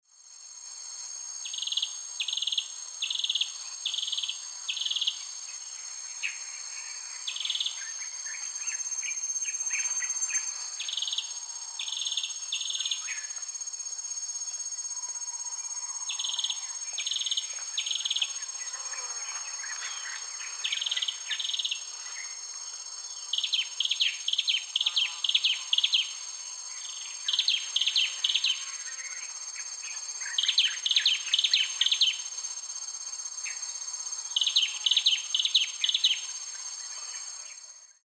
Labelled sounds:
Mountain Masked Apalis (Apalis personata)
- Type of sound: song
- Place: Ruhija, Bwindi Impenetrable Forest, Kisoro, Western Region, Uganda
- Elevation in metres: 2400
- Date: 2015-02-25 13:44